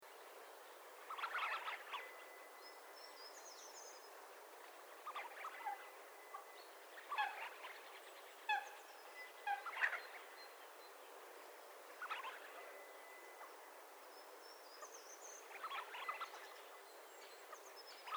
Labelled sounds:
Tufted Duck (Aythya fuligula)
- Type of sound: call
- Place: NSG Kirchheimer Wasen, Baden-Württemberg, Germany
- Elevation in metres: 180
- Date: 2014-02-23
- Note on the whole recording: Late morning. A group of several ducks (the majority males)